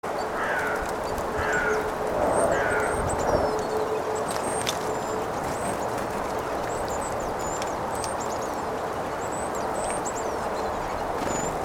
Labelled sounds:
Great Tit (Parus major)
- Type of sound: mumbling
- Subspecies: major
- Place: Cheboksary, gorod Cheboksary, Chuvashia Republic, Russian Federation
- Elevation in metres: 150
- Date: 2015-01-05 11:30